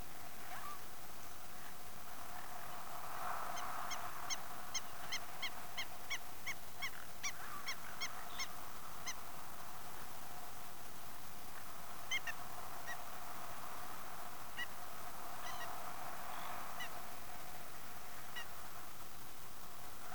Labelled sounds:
Black-tailed Godwit (Limosa limosa)
- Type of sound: call
- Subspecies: islandica
- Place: Tacumshin Lake (East End), County Wexford, Ireland
- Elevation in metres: 0
- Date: 2023-09-04 00:30
- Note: Chatting call from feeding bird